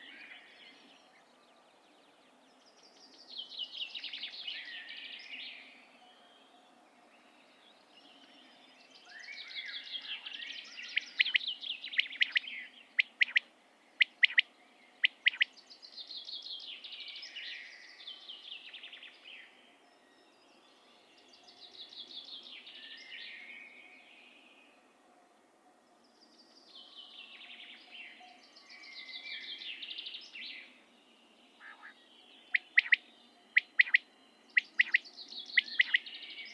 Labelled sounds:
Common Quail (Coturnix coturnix)
- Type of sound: song